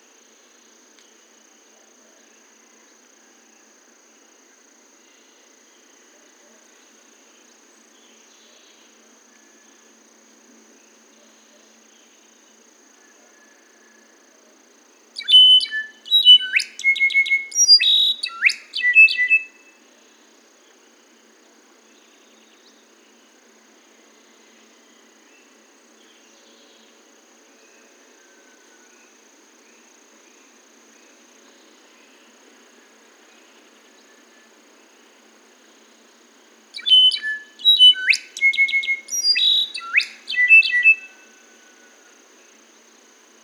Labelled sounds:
Slate-colored Solitaire (Myadestes unicolor)
- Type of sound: song